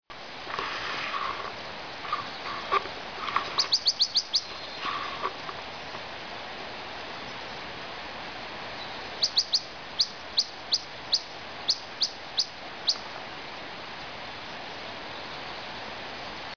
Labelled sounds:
Chinese Leaf Warbler (Phylloscopus yunnanensis)
- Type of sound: alarm call, call
- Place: location in Foping Nature Reserve, Qinling Mountains, Shaanxi, China
- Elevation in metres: 2200
- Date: 2012-05-09 08:30
- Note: a small sized warbler with yellow rump jumping on an bare twig and make strange calls, then after a few seconds it started to make typical song of Chinese leaf warbler